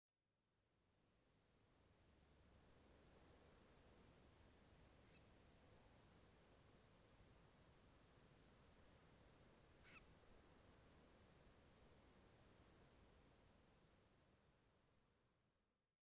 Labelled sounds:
Common Snipe (Gallinago gallinago)
- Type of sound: nocturnal flight call
- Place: Rùm, Highland Council, Scotland, United Kingdom
- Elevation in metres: 10
- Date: 2022-03-22 23:21